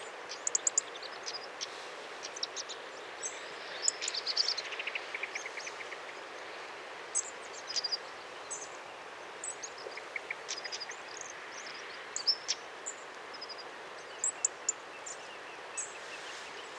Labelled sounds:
European Stonechat (Saxicola rubicola)
- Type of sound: call